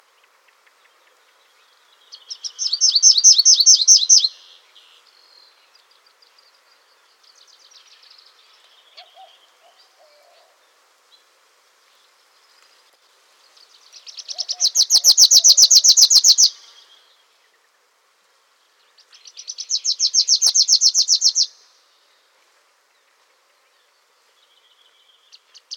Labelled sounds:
Rufous-capped Warbler (Basileuterus rufifrons)
- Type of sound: song
- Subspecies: caudatus
- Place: Benson, Cochise County, Arizona, United States
- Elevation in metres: 1600
- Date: 2020-05-16 08:16